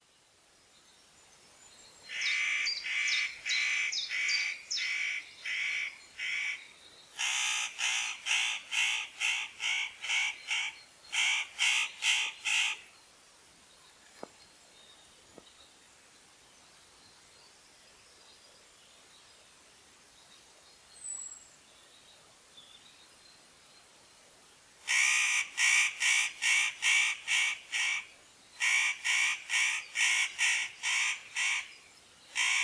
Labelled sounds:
Spotted Nutcracker (Nucifraga caryocatactes)
- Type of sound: call
- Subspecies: caryocatactes
- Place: Haut-Jura, Gex, Ain, France
- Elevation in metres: 1450
- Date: 2014-06-19 05:50